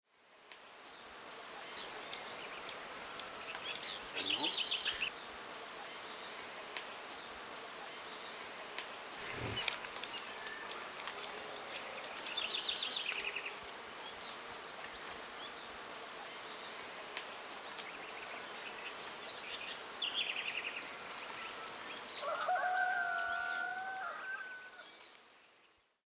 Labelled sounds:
Golden-spangled Piculet (Picumnus exilis)
- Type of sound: song
- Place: El Pauji, Venezuela
- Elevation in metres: 900
- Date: 2010-12-02